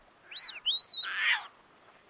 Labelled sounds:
Caspian Tern (Hydroprogne caspia)
- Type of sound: begging call, call, flight call
- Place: Świnoujście, Świnoujście, Zachodniopomorskie, Poland
- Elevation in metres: 0
- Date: 2020-08-18 08:00